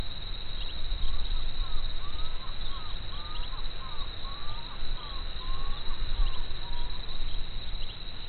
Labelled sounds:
Giant Snipe (Gallinago undulata)
- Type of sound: call, flight call
- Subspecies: gigantea
- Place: Parque Nacional Serra da Canastra, São Roque de Minas, MG, Brazil
- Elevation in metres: 1100
- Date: 2017-02-27 05:00
- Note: Recorder: Songmeter SM2+ / Microphone: SMX-II / Amplified by factor 20.0 with Raven Pro 1.6 software. Data used in the recorder's undergraduate thesis. Universidade Federal do Rio Grande do Norte, Brazil. Part of the sound collection of the Laboratory of Bioacoustics (LaB), UFRN, Brazil